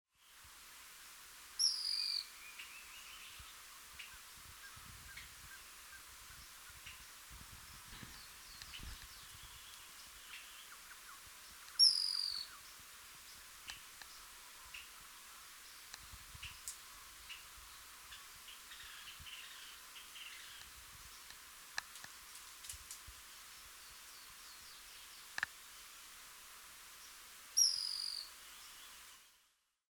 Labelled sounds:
Plain Inezia (Inezia inornata)
- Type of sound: call
- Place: Pantanal Wildlife Center, MT, Brazil
- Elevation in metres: 120
- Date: 2006-08-01